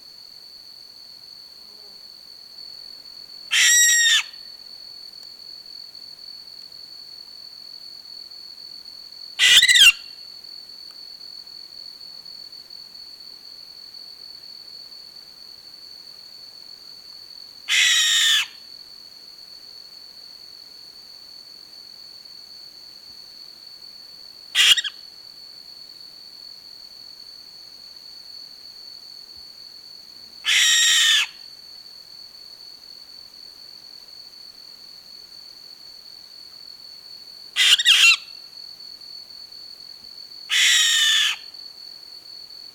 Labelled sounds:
Eastern Barn Owl (Tyto javanica)